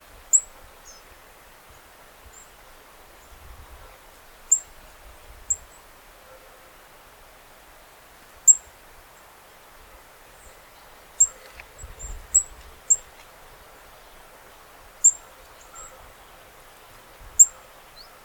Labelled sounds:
Willow Tit (Poecile montanus)
- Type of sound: call
- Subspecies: montanus
- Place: Turbenriet, Grabs SG, Switzerland
- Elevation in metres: 1310
- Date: 2010-07-30 20:30